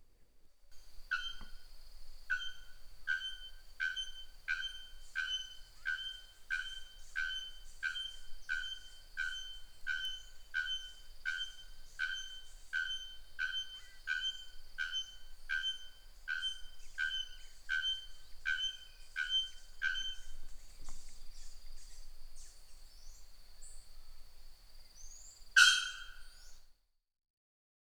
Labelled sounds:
Bare-throated Bellbird (Procnias nudicollis)
- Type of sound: song